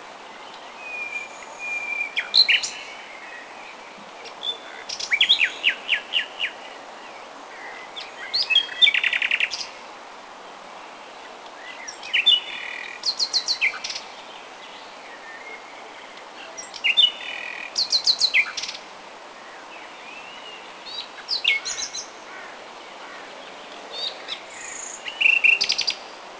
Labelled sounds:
Common Nightingale (Luscinia megarhynchos)
- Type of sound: song